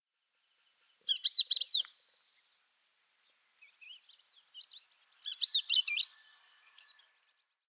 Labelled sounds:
Crested Lark (Galerida cristata)
- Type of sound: song
- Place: Comarca de Antequera (near Antequera), Málaga, Andalucía, Spain
- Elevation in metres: 950
- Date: 2017-10-11 10:00
- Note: highpass filter, noisereduction, fader mountain's and farmland